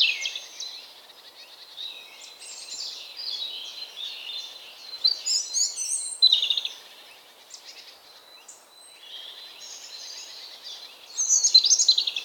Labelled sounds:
European Robin (Erithacus rubecula)
- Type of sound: song